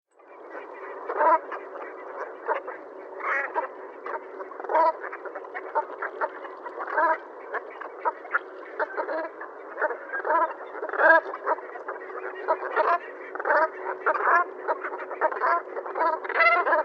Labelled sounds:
Brant Goose (Branta bernicla)
- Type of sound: call
- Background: Zwarte Kraai)
- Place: Lauwersoog, Groningen, Netherlands
- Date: 2008-02-09 09:40
- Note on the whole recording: About 50 birds on the ground